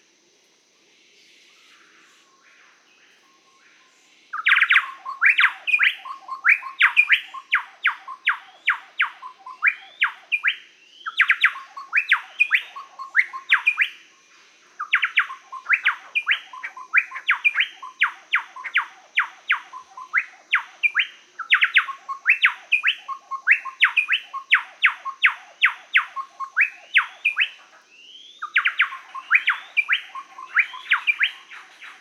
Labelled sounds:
Chowchilla (Orthonyx spaldingii)
- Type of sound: song